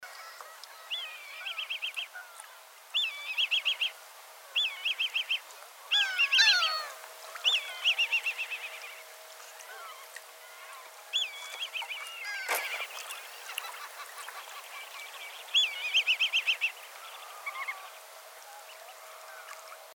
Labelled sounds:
Black Kite (Milvus migrans)
- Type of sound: call
- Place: Makkah Province, Saudi Arabia
- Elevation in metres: 0
- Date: 2014-01-19 08:00